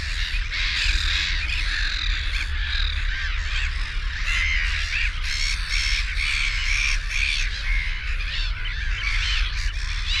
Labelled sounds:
Black-headed Gull (Chroicocephalus ridibundus)